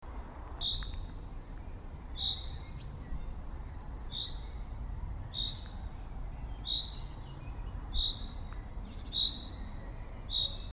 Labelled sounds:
Common Chaffinch (Fringilla coelebs)
- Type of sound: call
- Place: Königstuhl Heidelberg, Germany
- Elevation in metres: 300
- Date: 2017-04-26 18:16